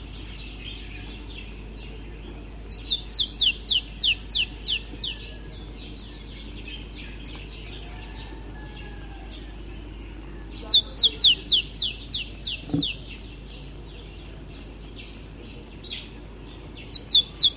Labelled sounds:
Splendid Sunbird (Cinnyris coccinigastrus)
- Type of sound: song